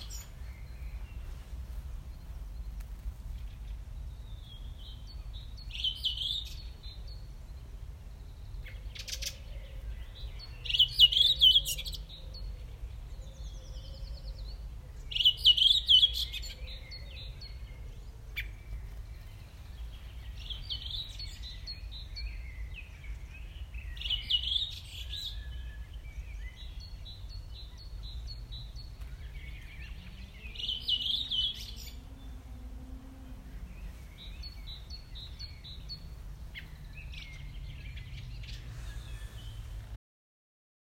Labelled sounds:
Redwing (Turdus iliacus)
- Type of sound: song